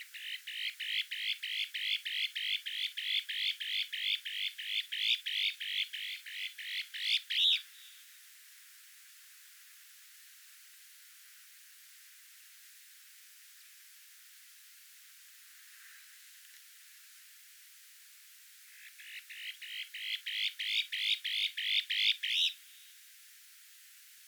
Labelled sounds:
Rufous-banded Miner (Geositta rufipennis)
- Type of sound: song